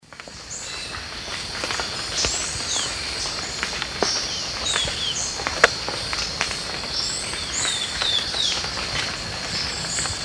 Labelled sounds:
Plain-winged Antwren (Myrmotherula behni)
- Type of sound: call, pair, song
- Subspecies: behni
- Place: Napo: 3 km NW Guagua Sumaco, Ecuador
- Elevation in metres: 1260
- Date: 2002-03-19 09:30